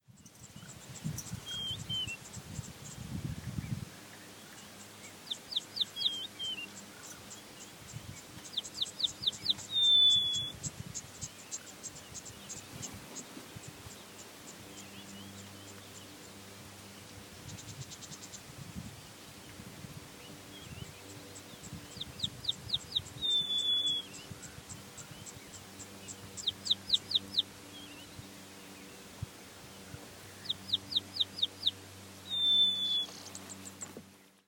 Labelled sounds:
Rosy-throated Longclaw (Macronyx ameliae)
- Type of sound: song
- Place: Narok County, Kenya
- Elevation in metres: 1500
- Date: 2017-10-13 15:10
- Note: In moist grassland, within a few hundred metres of Mara river. Recording begins with Rufous-naped Lark (thereafter this spp is background).. Longclaw call begins shortly after, at 5 secs, then more fully at 9 secs "chip chip chip weeeeeeeeeee". Repeated three or four times